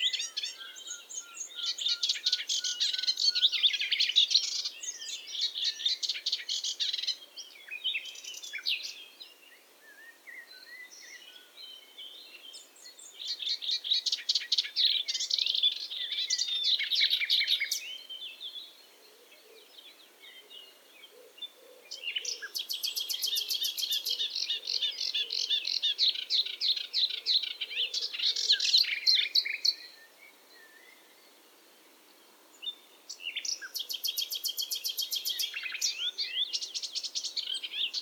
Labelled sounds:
Melodious Warbler (Hippolais polyglotta)
- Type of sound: song